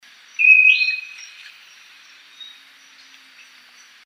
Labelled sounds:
Grey-tailed Piha (Snowornis subalaris)
- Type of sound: call
- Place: Quebrada Mishquiyacu, Moyobamba, Peru
- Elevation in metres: 1600
- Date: 2010-12-25
- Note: identified by voice, gave bad views